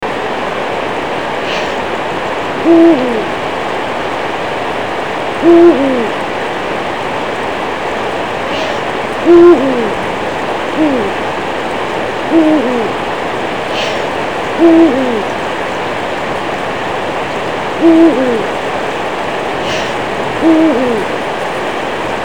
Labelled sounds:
Eurasian Eagle-Owl (Bubo bubo)
- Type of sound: call, song
- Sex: female, male
- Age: adult
- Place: Cavigliano, Locarno, Ticino, Switzerland
- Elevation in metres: 400
- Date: 2019-02-15 06:00
- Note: Duett male (song) and female (call) more distant. Recorded in the gorge of Isorno River (passiv acoustic monitoring with Song Meter SM4, Wildlife Acoustic Inc.)